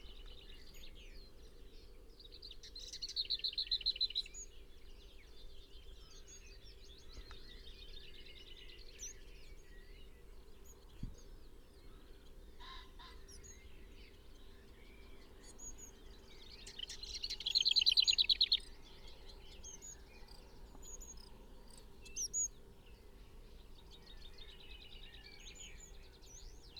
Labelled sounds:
Lesser Whitethroat (Curruca curruca)
- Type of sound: song
- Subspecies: curruca
- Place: Ryedale District, (near West Lutton), North Yorkshire, England, United Kingdom
- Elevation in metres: 100
- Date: 2019-05-01 06:27